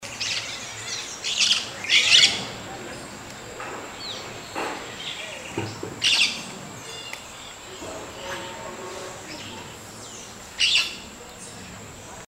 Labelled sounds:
White-crowned Parrot (Pionus senilis)
- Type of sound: call
- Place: La Tirimbina Lodge, Costa Rica
- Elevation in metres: 150
- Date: 2012-07-10